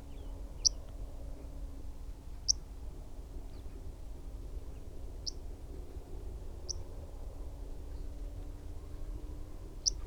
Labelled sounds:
Corn Bunting (Emberiza calandra)